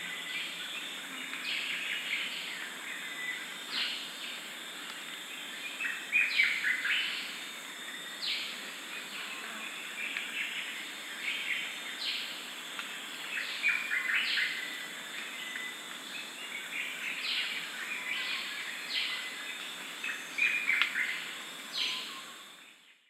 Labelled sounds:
Olive-winged Bulbul (Pycnonotus plumosus)
- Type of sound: song